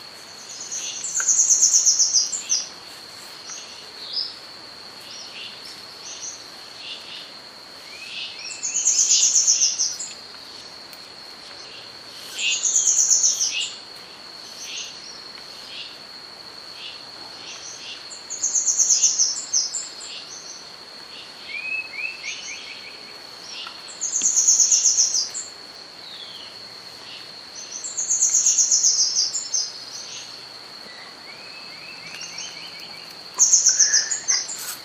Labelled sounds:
Guira Tanager (Hemithraupis guira)
- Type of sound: song
- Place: Goianápolis Goiás., Brazil
- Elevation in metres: 950
- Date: 2019-05-02 6:27